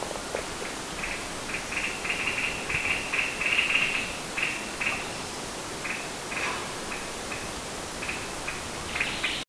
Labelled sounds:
Placid Greenbul (Phyllastrephus placidus)
- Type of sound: call
- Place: Dibililo camp, Mafwemiro forest, Mpwapwa, Dodoma Region, Tanzania
- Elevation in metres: 1972
- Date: 2019-06-09 18:03